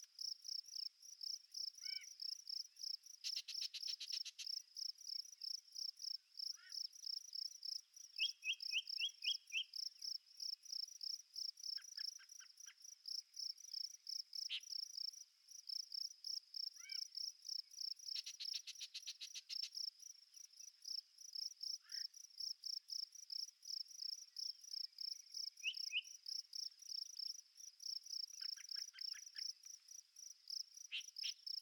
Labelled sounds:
Yellow-breasted Chat (Icteria virens)
- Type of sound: song